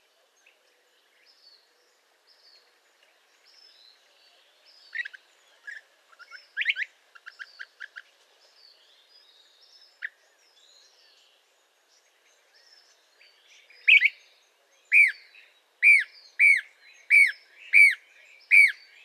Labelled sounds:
Brown-crested Flycatcher (Myiarchus tyrannulus)